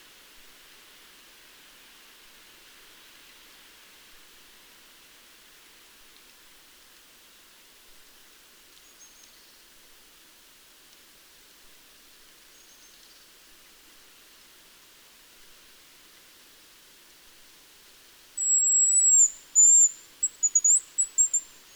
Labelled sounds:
Hazel Grouse (Tetrastes bonasia)
- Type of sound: song